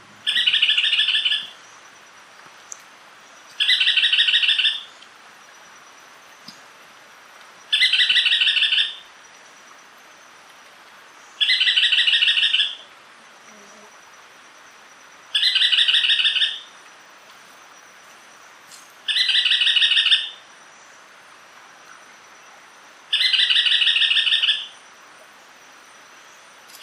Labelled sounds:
White-eyed Foliage-gleaner (Automolus leucophthalmus)
- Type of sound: song
- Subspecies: sulphurascens
- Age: adult
- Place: Pirenópolis, Goiás, Sítio lavrinhas, Brazil
- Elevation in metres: 1100
- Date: 2021-12-27 9:26